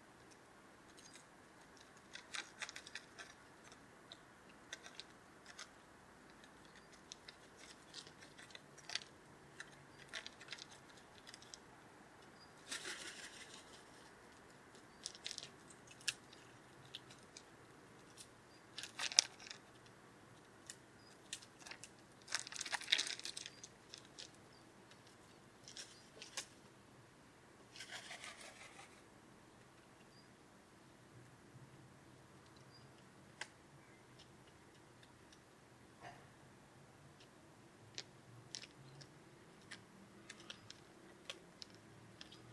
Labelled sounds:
Hooded Crow (Corvus cornix)